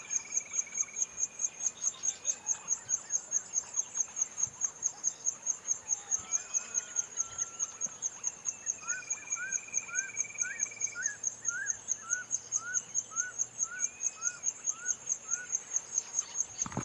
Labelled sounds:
Common Scimitarbill (Rhinopomastus cyanomelas)
- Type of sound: song